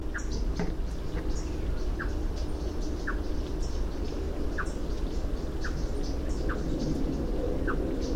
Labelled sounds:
Blue Mockingbird (Melanotis caerulescens)
- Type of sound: call
- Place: Mx, Distrito Federal, Lomas de Bezares, Calle Colina, Mexico
- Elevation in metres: 2400
- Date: 2015-11-11 09:30